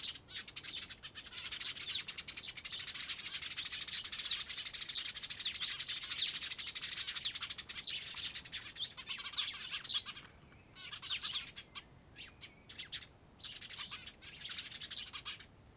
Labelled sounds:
Eurasian Tree Sparrow (Passer montanus)